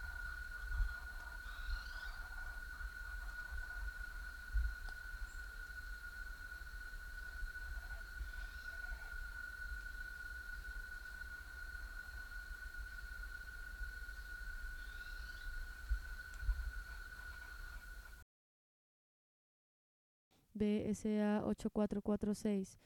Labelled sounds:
Black-tailed Myiobius (Myiobius atricaudus)